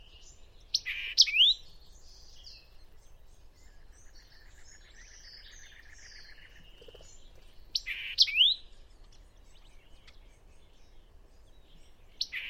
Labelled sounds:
White-eyed Vireo (Vireo griseus)
- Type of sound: song
- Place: General Bravo, Nuevo León, Mexico
- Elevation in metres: 260
- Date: 2017-05-11 11:30